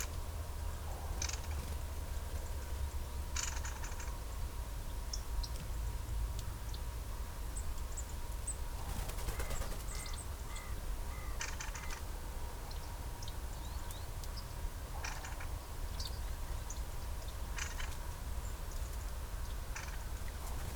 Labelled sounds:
Mistle Thrush (Turdus viscivorus)
- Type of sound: call